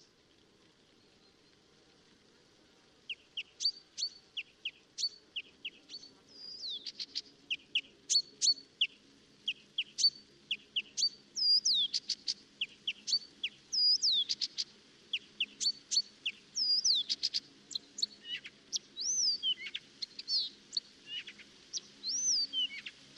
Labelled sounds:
Blyth's Reed Warbler (Acrocephalus dumetorum)
- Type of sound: song